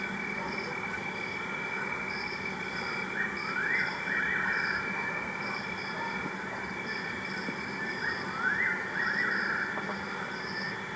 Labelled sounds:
Fiery-necked Nightjar (Caprimulgus pectoralis)